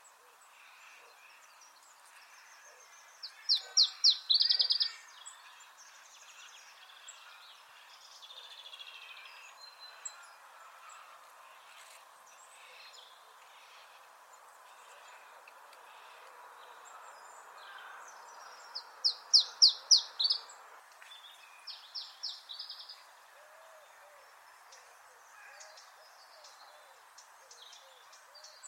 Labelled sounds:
Iberian Chiffchaff (Phylloscopus ibericus)
- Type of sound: song